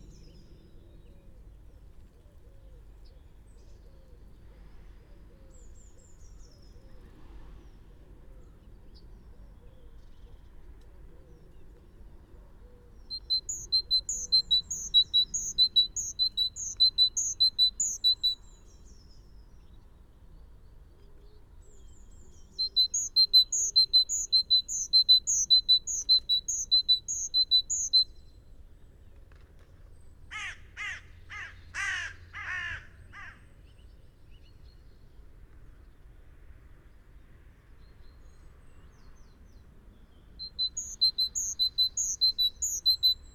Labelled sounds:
Great Tit (Parus major)
- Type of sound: call